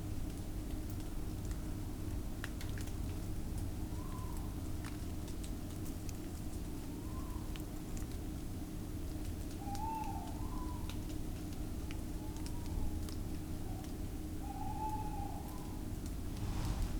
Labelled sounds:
Tawny Owl (Strix aluco)
- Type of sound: call